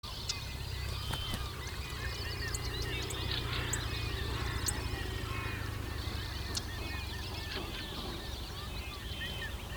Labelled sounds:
Little Bunting (Emberiza pusilla)
- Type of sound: call
- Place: Zapolyarnyy rayon, Nenetskiy, Russian Federation
- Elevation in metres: 0
- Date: 2017-06-22 23:30